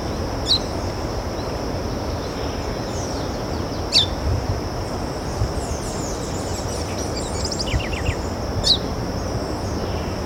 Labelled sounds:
Variable Seedeater (Sporophila corvina)